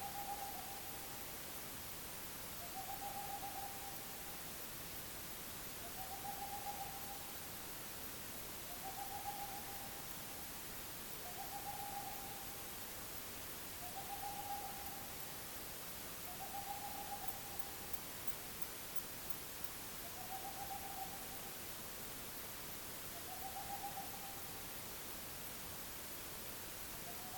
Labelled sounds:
Boreal Owl (Aegolius funereus)